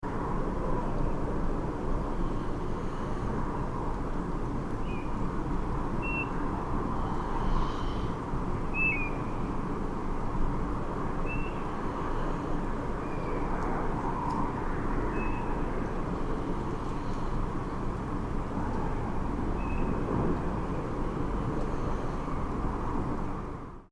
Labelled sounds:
European Golden Plover (Pluvialis apricaria)
- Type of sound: nocturnal flight call
- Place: Helsinki, Helsinki, Uusimaa, Finland
- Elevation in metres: 40
- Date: 2021-05-11 00:33